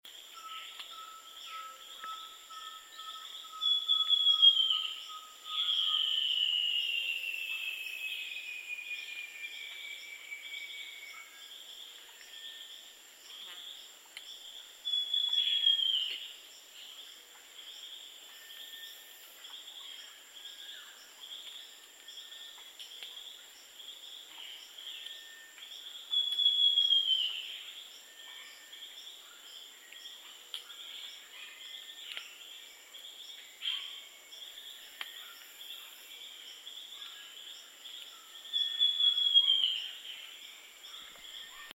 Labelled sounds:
Southern Chestnut-tailed Antbird (Sciaphylax hemimelaena)
- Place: Amazonia Lodge, Alto Madre de Dios, Peru
- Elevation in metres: 550
- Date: 2011-11-06 12:00